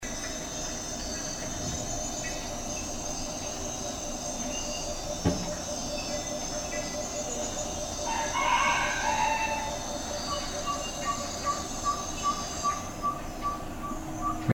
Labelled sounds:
Tawny-bellied Screech Owl (Megascops watsonii)
- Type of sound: song
- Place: San Jose de Guaviare - Departamento del Guaviare, Colombia
- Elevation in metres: 50
- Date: 2012-06-26 05:14